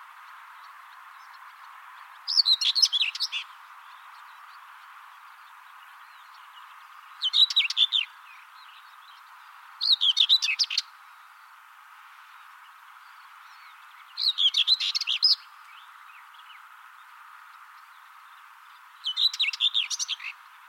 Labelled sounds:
Common Whitethroat (Curruca communis)
- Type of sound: song